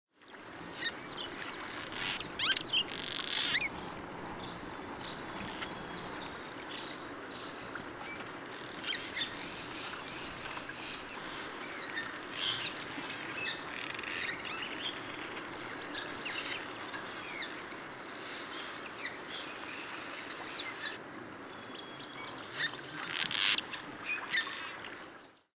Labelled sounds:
American Cliff Swallow (Petrochelidon pyrrhonota)
- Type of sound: song
- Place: Kougarok road, Nome, Alaska, United States
- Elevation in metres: 40
- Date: 2016-05-31 13:00